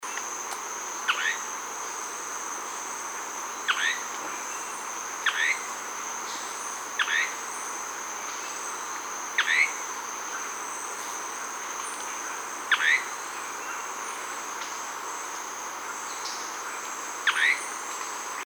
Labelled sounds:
Opal-crowned Manakin (Lepidothrix iris)
- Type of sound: song
- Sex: male
- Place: Serra dos Carajás. Águas Claras, Brazil
- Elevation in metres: 550
- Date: 2002-01-30 15:29
- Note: terra firme forest - low down in bushes beside road